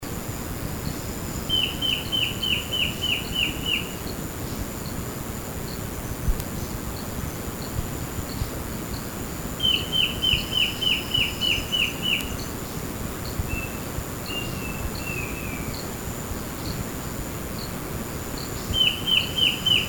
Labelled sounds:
Zeledon's Antbird (Percnostola zeledoni)
- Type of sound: song
- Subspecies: macrorhyncha
- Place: Santo Domingo: Loma Panecillo, Ecuador
- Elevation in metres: 700
- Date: 1991-11-14